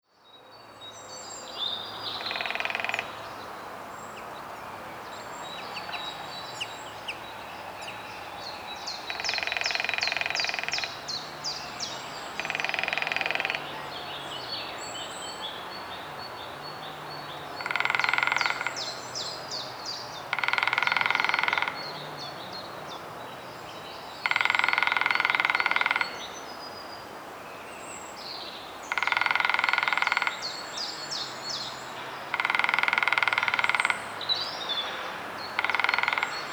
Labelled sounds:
Lesser Spotted Woodpecker (Dryobates minor)
- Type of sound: drumming, song
- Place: Naturpark Stromberg-Heuchelberg, Baden-Württemberg, Germany
- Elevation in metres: 400
- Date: 2015-04-13
- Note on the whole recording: Complete series of drum rolls. Bird perched somewhere high up in oak tree. Finally a single strophe (4:01) from a different place (distance about 20 m). Lots of man-made noise. Late morning in deciduous forest. Not recorded: More series of drum rolls, always from same tree, always several minutes pause in between